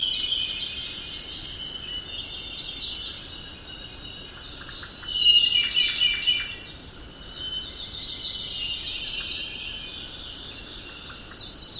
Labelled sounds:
Ryukyu Robin (Larvivora komadori)
- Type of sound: alarm call, call, song
- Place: Saneku-rindo, Kakeromajima (island) Setouchi-chō, Kagoshima-ken, Japan
- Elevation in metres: 170
- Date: 2014-03-19 06:05
- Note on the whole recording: Density of Ryukyu Robin is quite high, here around. This mp3 file was transferred and cut into, from 1.5 hours automatic recoding with WMA file